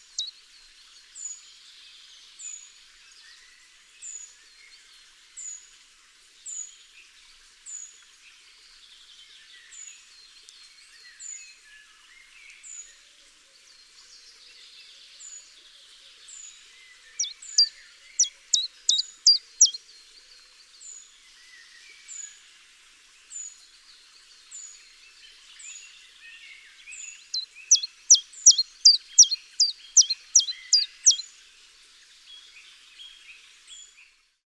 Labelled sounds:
Common Chiffchaff (Phylloscopus collybita)
- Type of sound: song